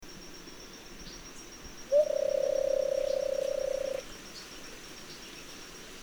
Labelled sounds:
Red-headed Barbet (Eubucco bourcierii)
- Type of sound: song
- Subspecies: orientalis
- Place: Wildsumaco, 5km NW Guagua Sumaco, Napo, Ecuador
- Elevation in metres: 1450
- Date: 2011-01-27 15:50